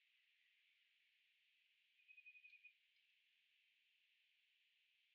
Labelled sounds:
Eurasian Whimbrel (Numenius phaeopus)
- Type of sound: nocturnal flight call
- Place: Nijmegen, Nijmegen, Gelderland, Netherlands
- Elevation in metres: 30
- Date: 2020-07-21 23:35